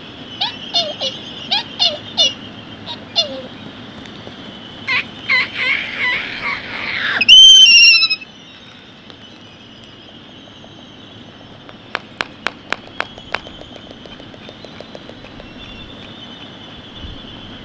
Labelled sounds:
Laysan Albatross (Phoebastria immutabilis)